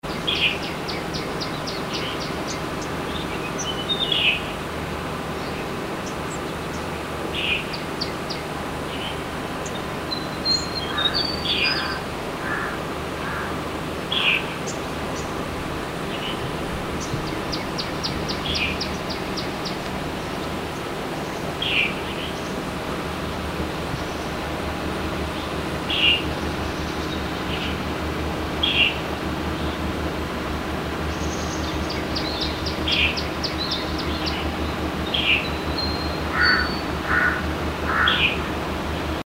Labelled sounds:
Light-vented Bulbul (Pycnonotus sinensis)
- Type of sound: call
- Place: Titop Island, Cat Hai District, Hai Phong, Vietnam
- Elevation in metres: 10
- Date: 2013-04-28 06:00
- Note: Several seen from the boat along the limestone karsts. Recorded from the boat